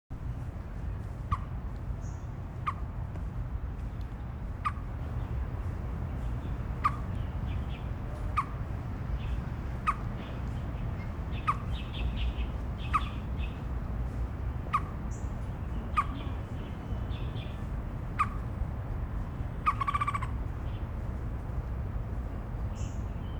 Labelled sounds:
Taiwan Barbet (Psilopogon nuchalis)
- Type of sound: song
- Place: Weiwoying Park, Kaohsiung, Taiwan
- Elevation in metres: 10
- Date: 2018-02-17 10:06